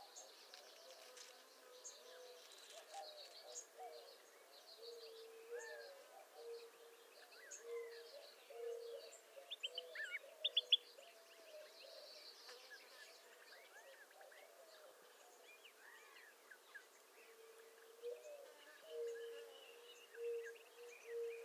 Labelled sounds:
Curve-billed Thrasher (Toxostoma curvirostre)